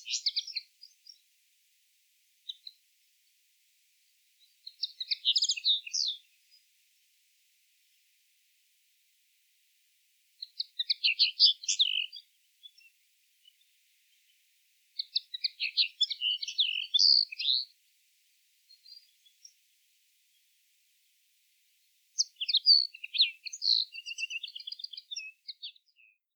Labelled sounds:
Common Linnet (Linaria cannabina)